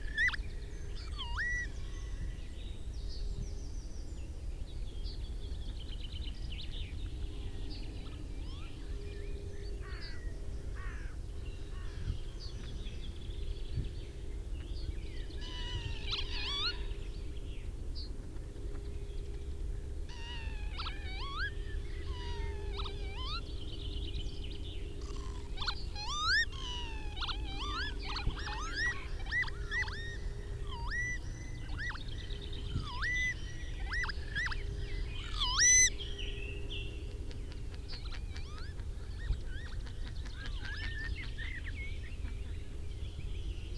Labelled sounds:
Northern Lapwing (Vanellus vanellus)